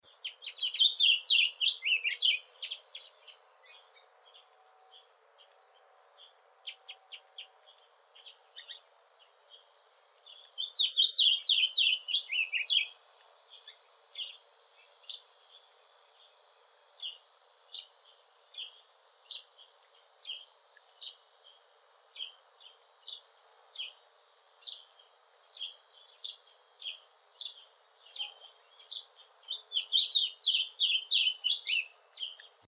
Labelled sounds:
Southern Yellowthroat (Geothlypis velata)
- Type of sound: song
- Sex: male
- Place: Rio Campininha, Itanhaém, São Paulo, Brazil
- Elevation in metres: 0
- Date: 2016-12-11 09:00